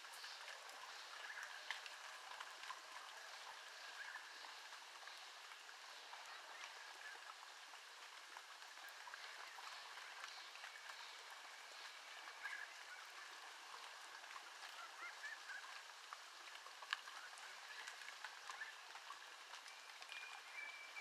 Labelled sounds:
Eared Quetzal (Euptilotis neoxenus)
- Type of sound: song